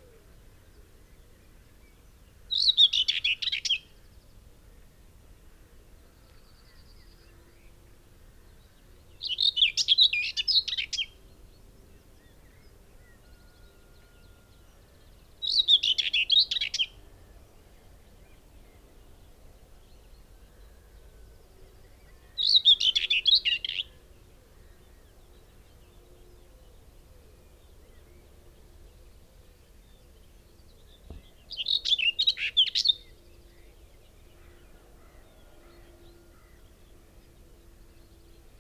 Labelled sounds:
Common Whitethroat (Curruca communis)
- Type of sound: song